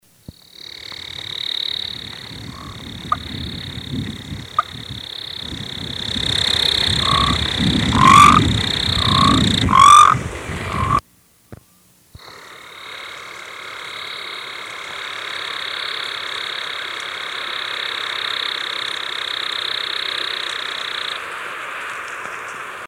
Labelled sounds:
Loja Tapaculo (Scytalopus androstictus)
- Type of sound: song
- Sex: male
- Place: Zamora-Chinchipe: Quebrada Calderón, upper Río Isimanchi, Cordillera Las Lagunillas, Ecuador
- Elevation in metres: 3980
- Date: 1992-11-07 15:30
- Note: Collected ZMUC 80128. Tape ref. LXB 565-567, -569